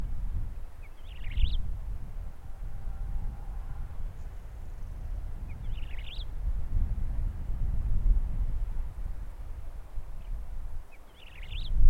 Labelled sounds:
Levaillant's Cisticola (Cisticola tinniens)
- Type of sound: song
- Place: Bontebok National Park, Western Cape, South Africa
- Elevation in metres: 110
- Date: 2014-08-13 12:00